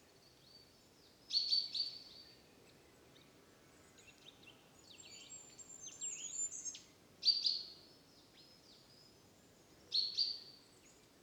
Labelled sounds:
Common Chaffinch (Fringilla coelebs)
- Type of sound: call